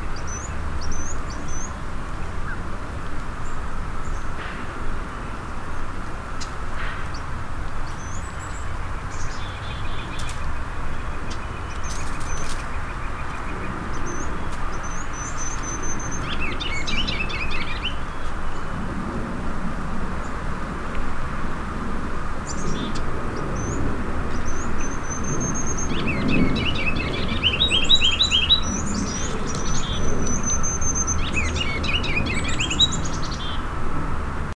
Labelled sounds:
Ruby-crowned Kinglet (Corthylio calendula)
- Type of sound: song